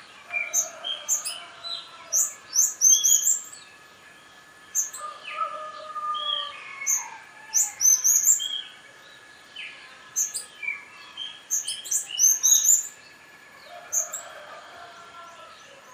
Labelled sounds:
Crowned Slaty Flycatcher (Griseotyrannus aurantioatrocristatus)
- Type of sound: song